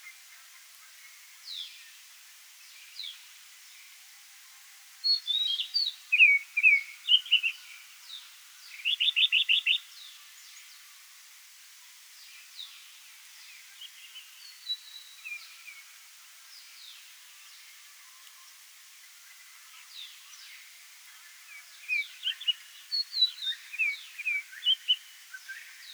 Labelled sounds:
Black-breasted Thrush (Turdus dissimilis)